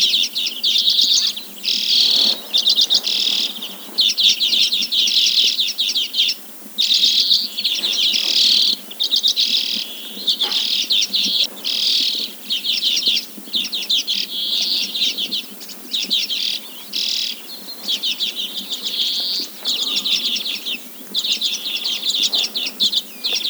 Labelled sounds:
Arctic Redpoll (Acanthis hornemanni)